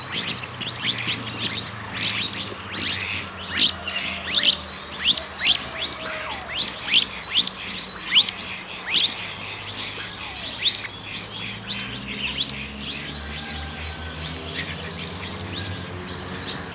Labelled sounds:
Mandarin Duck (Aix galericulata)
- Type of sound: alarm call, call
- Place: La Celle-les-Bordes, Yvelines, Île-de-France, France
- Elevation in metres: 130
- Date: 2020-01-25 13:00